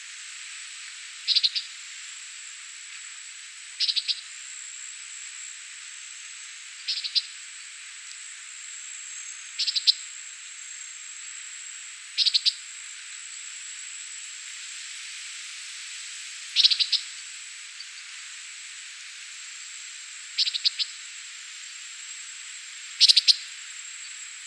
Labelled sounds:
Antillean Nighthawk (Chordeiles gundlachii)
- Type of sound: call
- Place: Guanica, Carenero, Guánica, Puerto Rico
- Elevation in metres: 10
- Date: 2013-05-19 19:50
- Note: high pass filtered below 1500 hz